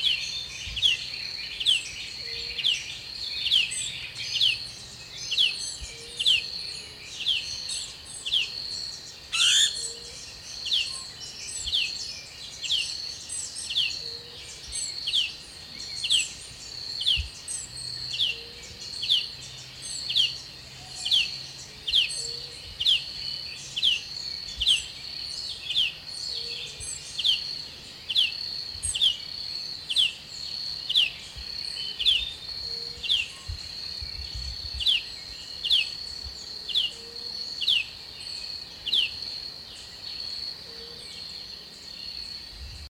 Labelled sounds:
Crimson-backed Tanager (Ramphocelus dimidiatus)
- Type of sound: song